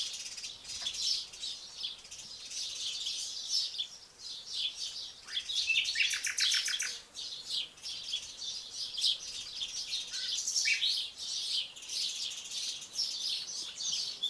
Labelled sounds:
House Sparrow (Passer domesticus)